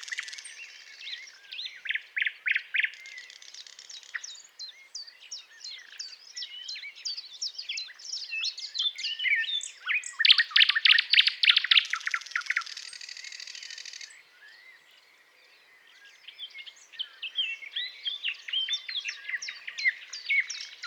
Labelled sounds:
Thrush Nightingale (Luscinia luscinia)
- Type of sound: song